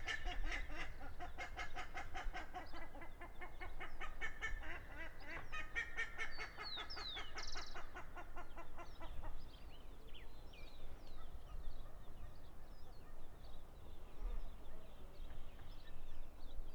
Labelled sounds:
Black-faced Ibis (Theristicus melanopis)